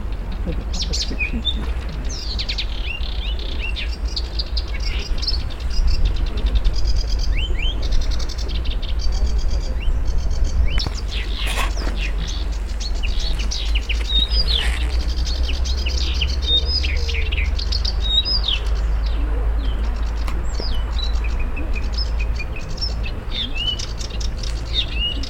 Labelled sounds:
Blyth's Reed Warbler (Acrocephalus dumetorum)
- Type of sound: song